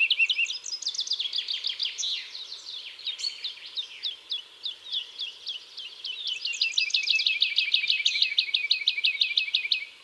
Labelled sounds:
Woodlark (Lullula arborea)
- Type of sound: song